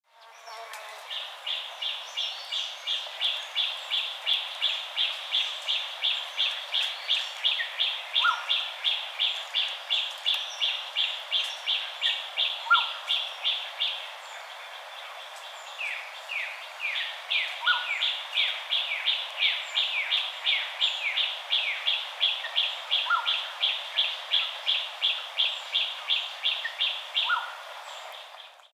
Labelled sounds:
Grey Apalis (Apalis cinerea)
- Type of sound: song
- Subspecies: cinerea
- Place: Gatwamba Forest, Kenya
- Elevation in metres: 2300
- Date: 2015-11-02 11:30